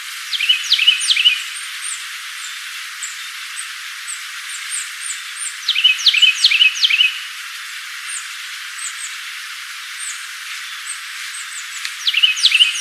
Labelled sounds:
Carolina Wren (Thryothorus ludovicianus)
- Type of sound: song
- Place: Overland Park Arboretum & Botanical Gardens, Johnson County, Kansas, United States
- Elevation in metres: 300
- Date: 2015-12-12 12:00